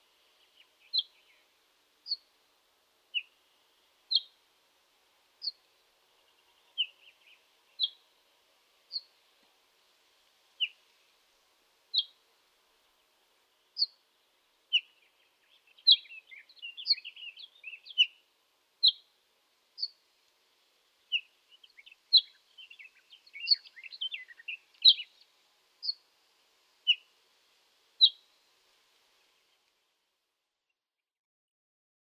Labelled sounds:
Ortolan Bunting (Emberiza hortulana)
- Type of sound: call